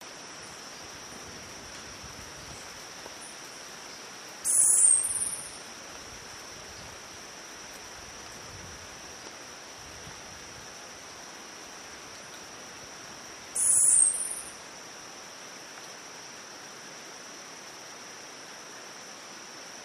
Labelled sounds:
Uniform Finch (Haplospiza unicolor)
- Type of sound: song
- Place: Cotiporã, Rio Grande do Sul, Brazil
- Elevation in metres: 600
- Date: 2013-02-22 08:00